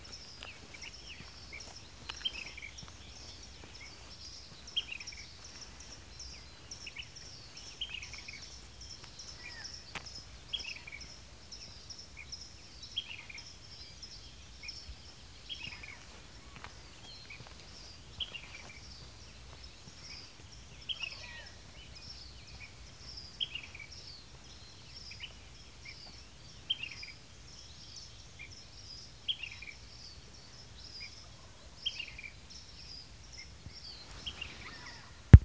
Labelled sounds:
Ash-throated Flycatcher (Myiarchus cinerascens)
- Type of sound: song
- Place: Valle Vista EBMUD Staging Area, Moraga, Contra Costa County, California, United States
- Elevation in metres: 170
- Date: 2019-05-27 05:30
- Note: Dawn Song, singing from tree on the edge of the parking lot at 5:30 a.m. Recorded with Android phone